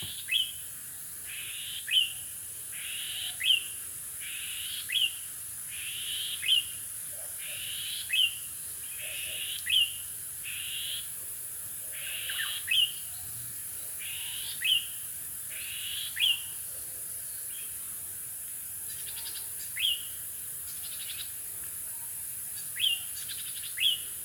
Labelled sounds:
Golden-headed Cisticola (Cisticola exilis)
- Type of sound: song